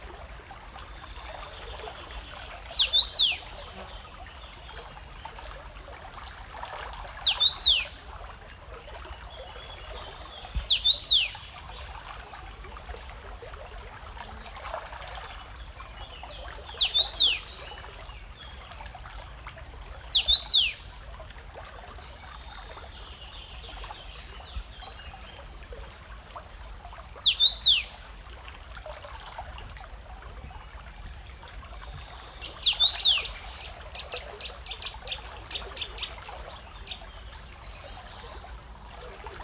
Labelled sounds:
Common Rosefinch (Carpodacus erythrinus)
- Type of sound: song
- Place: Kőszeg, Kőszegi, Vas County, Hungary
- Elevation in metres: 260
- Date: 2014-06-08 09:00